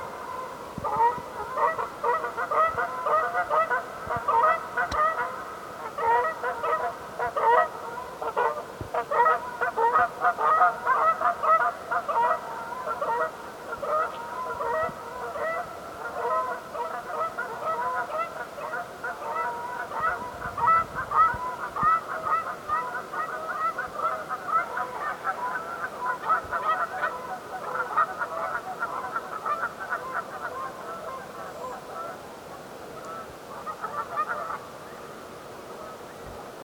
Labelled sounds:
Canada Goose (Branta canadensis)
- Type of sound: flight call